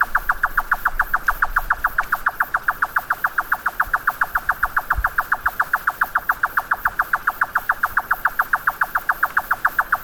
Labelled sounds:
Grey Nightjar (Caprimulgus jotaka)
- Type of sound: song